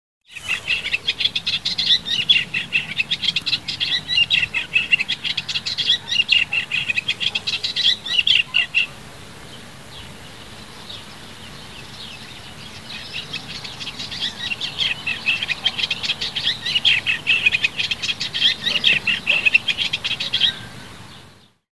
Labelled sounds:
Eastern Olivaceous Warbler (Iduna pallida)
- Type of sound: song
- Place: Podgorica, Podgorica, Montenegro
- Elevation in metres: 40
- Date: 2016-06-15 14:00